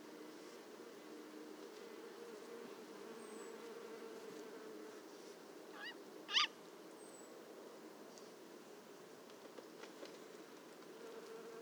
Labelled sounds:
Great Grey Owl (Strix nebulosa)
- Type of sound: alarm call